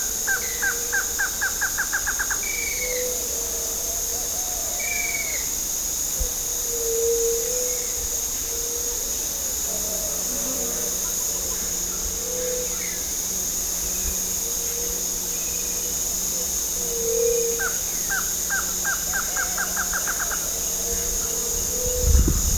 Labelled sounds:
Northern Slaty Antshrike (Thamnophilus punctatus)
- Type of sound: song